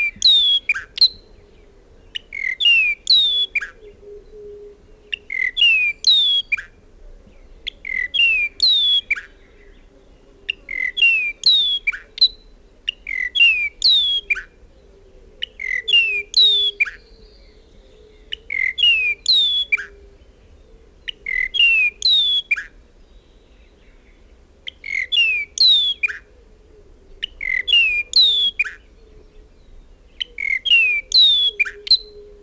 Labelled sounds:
Black Catbird (Melanoptila glabrirostris)
- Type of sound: song